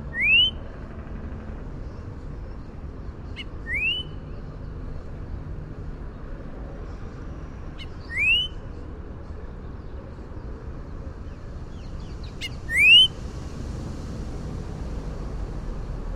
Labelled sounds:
Cinnamon-bellied Saltator (Saltator grandis)
- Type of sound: song